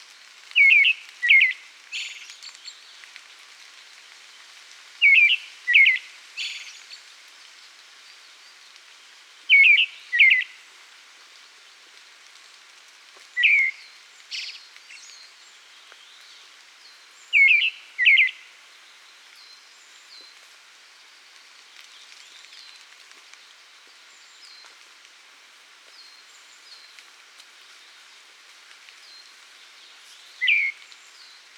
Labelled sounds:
Eyebrowed Thrush (Turdus obscurus)
- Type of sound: song